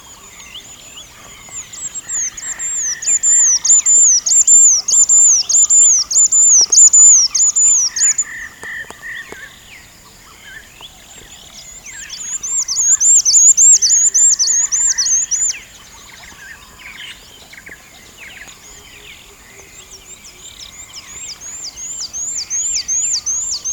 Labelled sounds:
Indochinese Bush Lark (Mirafra erythrocephala)
- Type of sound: song
- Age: adult
- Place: Tambon Bang Phra, Amphoe Si Racha, Chang Wat Chon Buri, Thailand
- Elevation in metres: 60
- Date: 2020-05-09 08:30